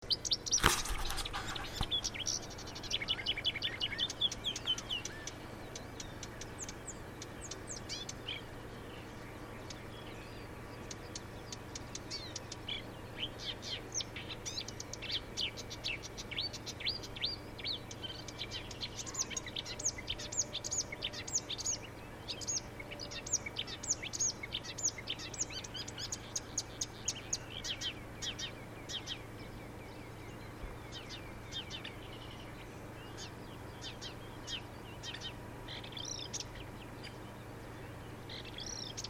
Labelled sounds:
Marsh Warbler (Acrocephalus palustris)
- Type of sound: song
- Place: Lučenec, Lučenec, Banskobystrický kraj, Slovakia
- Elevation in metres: 30
- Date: 2018-05-16 07:00